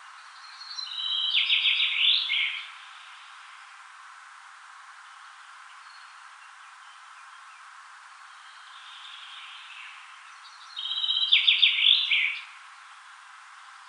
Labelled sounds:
Common Chaffinch (Fringilla coelebs)
- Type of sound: song